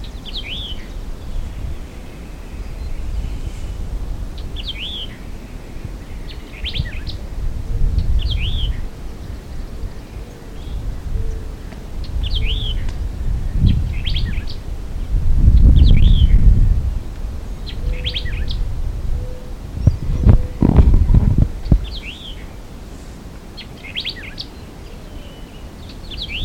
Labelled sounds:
White-eyed Vireo (Vireo griseus)
- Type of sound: song